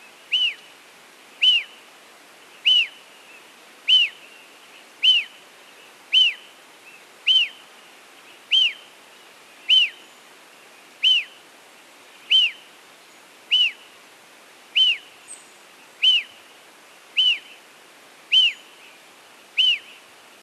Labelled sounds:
Chilean Elaenia (Elaenia chilensis)
- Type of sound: alarm call